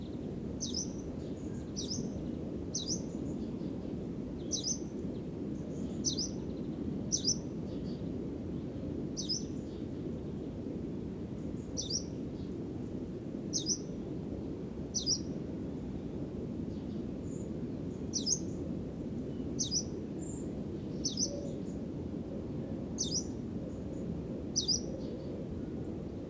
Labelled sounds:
Hume's Leaf Warbler (Phylloscopus humei)
- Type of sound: call
- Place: Quelfes, Olhão, Faro, Portugal
- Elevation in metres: 0
- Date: 2020-11-23 07:15